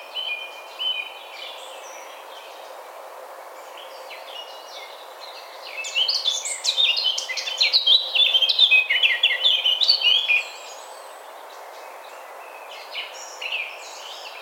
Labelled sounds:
Eurasian Blackcap (Sylvia atricapilla)
- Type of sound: song